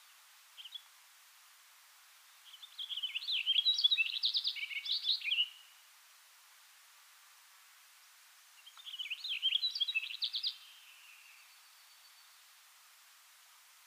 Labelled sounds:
Cassin's Finch (Haemorhous cassinii)